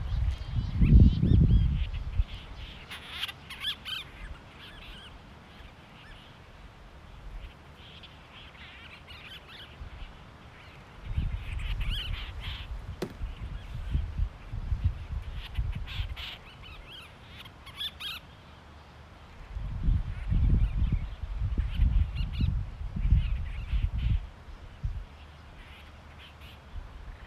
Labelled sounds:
Monteiro's Storm Petrel (Hydrobates monteiroi)
- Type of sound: song
- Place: Praia, Açores, Portugal
- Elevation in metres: 10
- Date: 2021-06-08 22:54